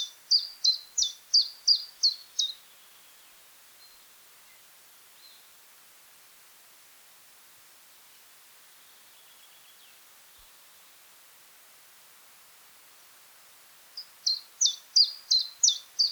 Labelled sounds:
Common Chiffchaff (Phylloscopus collybita)
- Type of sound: call